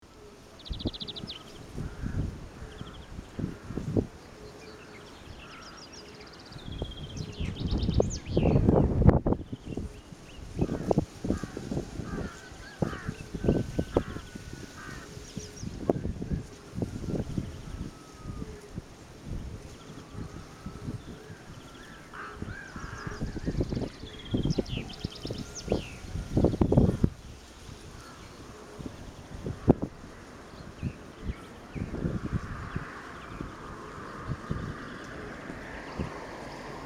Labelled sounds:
Common Chaffinch (Fringilla coelebs)
- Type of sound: song
- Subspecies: coelebs
- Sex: male
- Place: Medyn, Pidvolochys'kyi district, Ternopil's'ka oblast, Ukraine
- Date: 2018-04-08 11:33